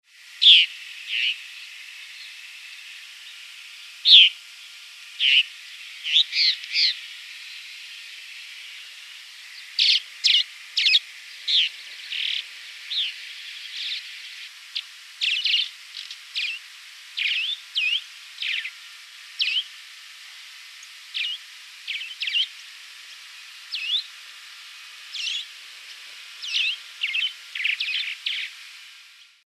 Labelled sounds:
Purple Martin (Progne subis)
- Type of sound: song
- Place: Acambuco, Tartagal, Salta, Argentina
- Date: 2005-10-05